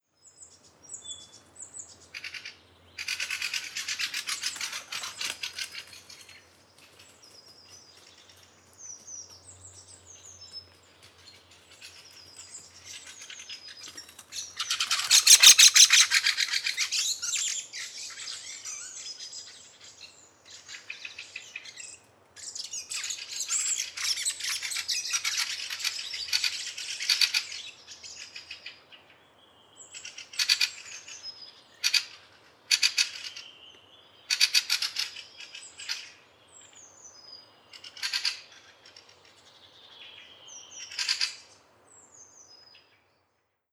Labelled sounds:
Fieldfare (Turdus pilaris)
- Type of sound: call
- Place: Umeå stad, Västerbottens län, Sweden
- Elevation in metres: 10
- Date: 2022-05-14 16:00
- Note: Interactions amongst two or more birds. Unattended recording